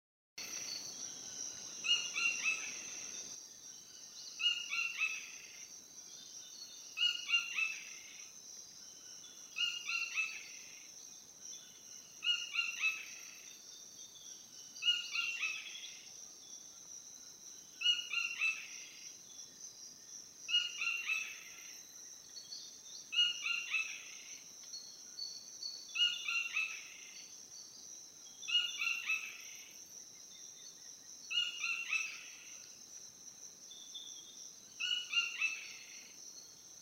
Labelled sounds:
Buff-throated Foliage-gleaner (Automolus ochrolaemus)
- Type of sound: song
- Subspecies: turdinus
- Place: Presidente Figueiredo, Presidente Figueiredo, Amazonas, Brazil
- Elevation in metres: 40
- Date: 2015-08-05 05:30